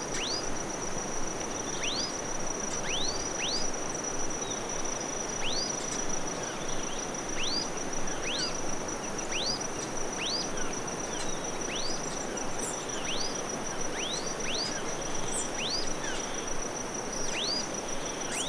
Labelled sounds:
Long-tailed Tyrant (Colonia colonus)
- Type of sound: call